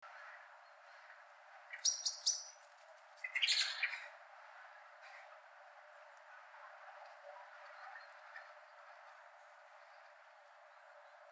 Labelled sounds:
Common Blackbird (Turdus merula)
- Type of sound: alarm call, call
- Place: Bobingen / Schwettinger -in Bayern, Germany
- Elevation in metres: 516
- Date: 2020-01-04 11:00